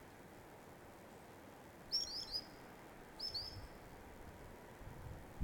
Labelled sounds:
Common Sandpiper (Actitis hypoleucos)
- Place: Great Britain (near Highbridge), Somerset, England, United Kingdom
- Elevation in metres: 10
- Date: 2021-05-05 00:30
- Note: The clearest recording I have had of this species so far